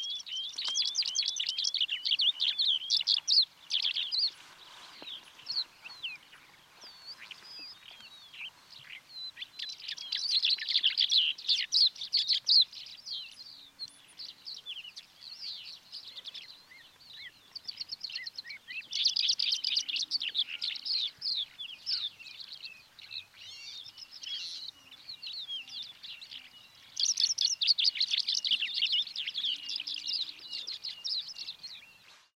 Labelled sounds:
Athi Short-toed Lark (Alaudala athensis)
- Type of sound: song